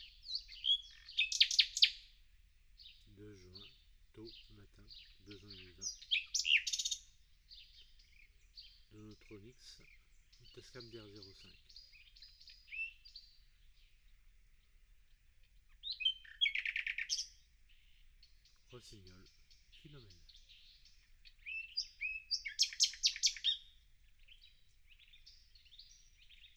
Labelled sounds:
Common Nightingale (Luscinia megarhynchos)
- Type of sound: song